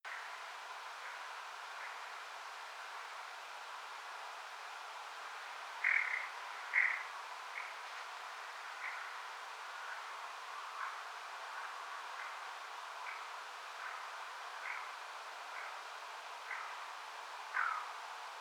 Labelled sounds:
Tufted Duck (Aythya fuligula)
- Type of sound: call, nocturnal flight call
- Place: Ida Gerhard, Netherlands
- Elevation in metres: 10
- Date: 2019-12-01 01:19